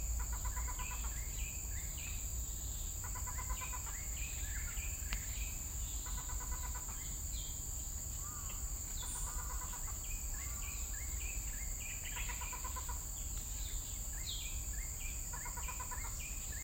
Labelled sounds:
Red-legged Crake (Rallina fasciata)
- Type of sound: call
- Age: adult
- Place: Goldhill Avenue Forest Patch, Singapore
- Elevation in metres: 20
- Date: 2022-05-22 09:30